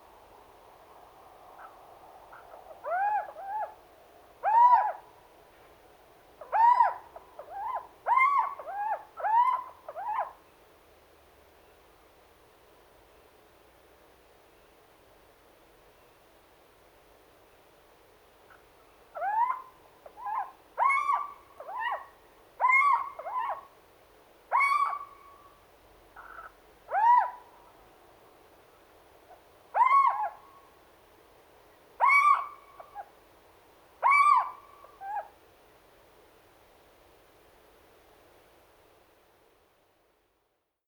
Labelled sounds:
Little Owl (Athene noctua)
- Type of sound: song